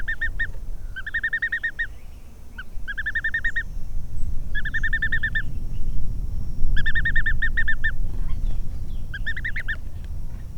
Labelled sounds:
Spot-flanked Barbet (Tricholaema lacrymosa)
- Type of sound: begging call